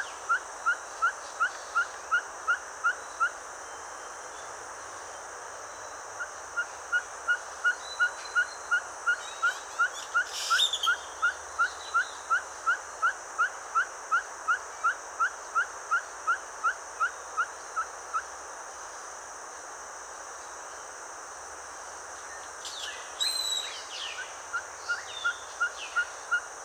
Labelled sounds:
Ferruginous Pygmy Owl (Glaucidium brasilianum)
- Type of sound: song